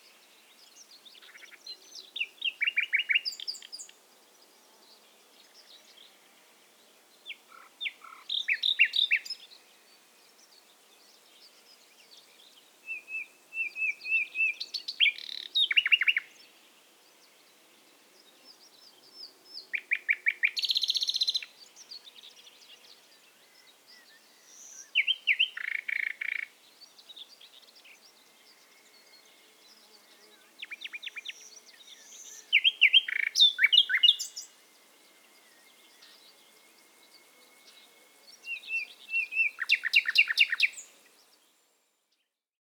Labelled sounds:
Common Nightingale (Luscinia megarhynchos)
- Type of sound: song